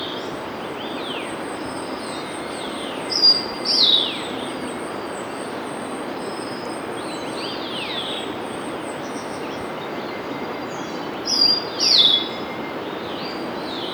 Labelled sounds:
Asian Stubtail (Urosphena squameiceps)
- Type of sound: call
- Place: 159A Between Guanhua and Shihjou, Zhuqi Township, Chiayi County, Taiwan Province, Taiwan
- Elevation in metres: 950
- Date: 2018-03-06 7:34
- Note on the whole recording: Tascam DR100 MKIII + Rode NTG3 Unknown high pitch call like insect. This file is the combination of two recording in the same place. I heard the typical song of Asian Stubtail nearby (within 100m) yesterday XC406646 and confirmed with playtack (XC406645)